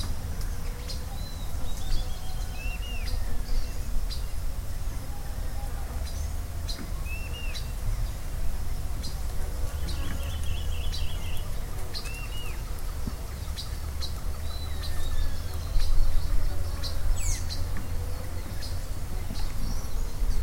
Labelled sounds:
Yellow-crowned Tyrannulet (Tyrannulus elatus)
- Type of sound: song
- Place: Campos de Bragança, Para, Brazil
- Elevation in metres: 10
- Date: 2013-10-07 08:00
- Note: secondary forest and scrub